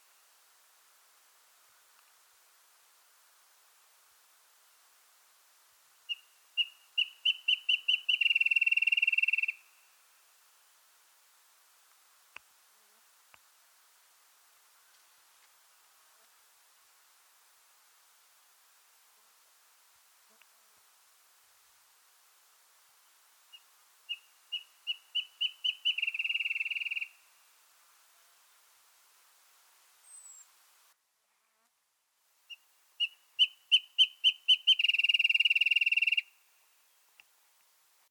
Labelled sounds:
Wrentit (Chamaea fasciata)
- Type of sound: song